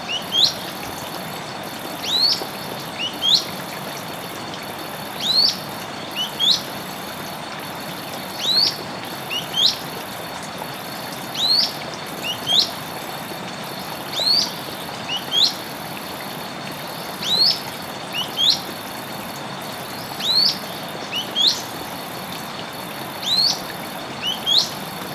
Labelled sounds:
Ochre-cheeked Spinetail (Synallaxis scutata)
- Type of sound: song